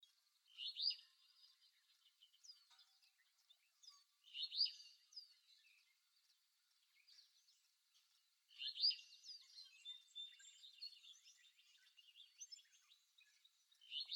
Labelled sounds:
Alder Flycatcher (Empidonax alnorum)
- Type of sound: song
- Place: Hill Higher State Forest, Harmony Township (near Panama), Chautauqua County, New York, United States
- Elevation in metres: 500
- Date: 2019-05-27 06:30
- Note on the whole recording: High Pass Filter Used and amplitude increased 3db. Roadside between recently logged Eurasian Larch plantation and old field